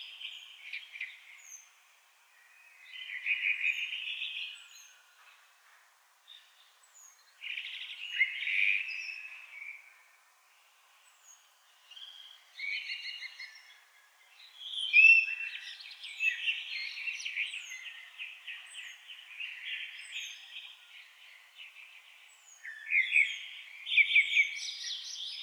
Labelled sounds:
Chinese Blackbird (Turdus mandarinus)